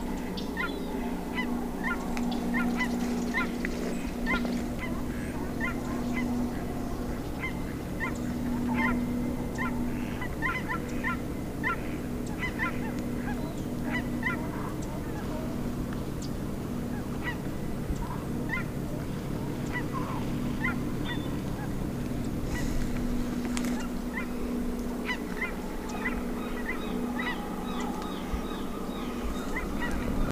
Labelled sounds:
Cackling Goose (Branta hutchinsii)
- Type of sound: call